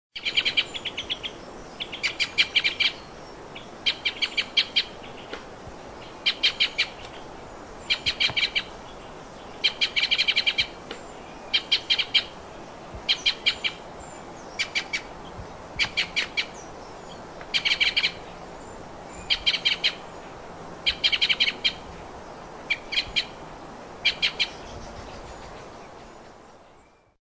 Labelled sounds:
Red Crossbill (Loxia curvirostra)
- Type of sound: call
- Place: Montecristo National Park, El Salvador
- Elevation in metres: 1900
- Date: 2006-12-15 10:00
- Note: Perched calls from 3 - 4 individuals. There was at least one adult male and some female-plumaged birds around